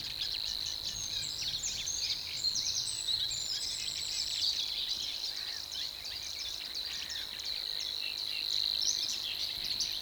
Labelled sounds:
Savi's Warbler (Locustella luscinioides)
- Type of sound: song